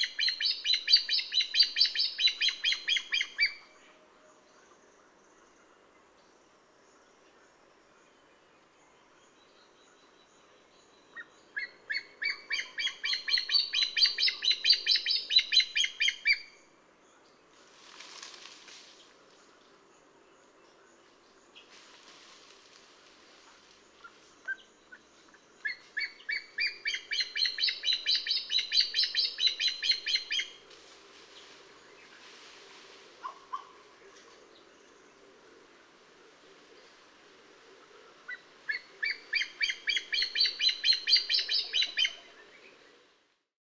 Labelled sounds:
African Pied Hornbill (Lophoceros fasciatus)
- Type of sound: call